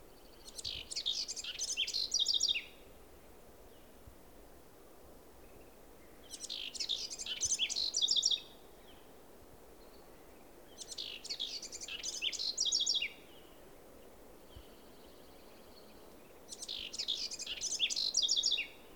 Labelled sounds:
House Wren (Troglodytes aedon)
- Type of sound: song